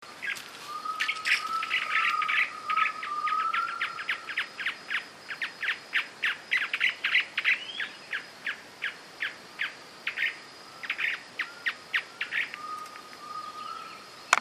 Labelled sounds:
Southern White-fringed Antwren (Formicivora grisea)
- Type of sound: song
- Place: Porto Estrela, Mato Grosso, Brazil
- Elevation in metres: 280
- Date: 2017-09-09 05:30